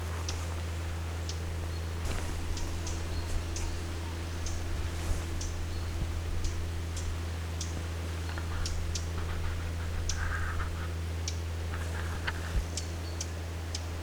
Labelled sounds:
Dusky Warbler (Phylloscopus fuscatus)
- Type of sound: call
- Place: Hel, Powiat pucki, Pomorskie, Poland
- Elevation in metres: 0
- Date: 2020-10-13 07:30